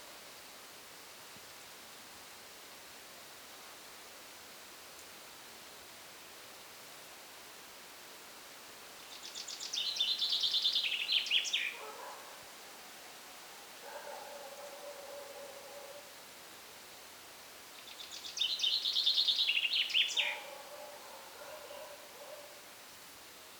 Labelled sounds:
Common Chaffinch (Fringilla coelebs)
- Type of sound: song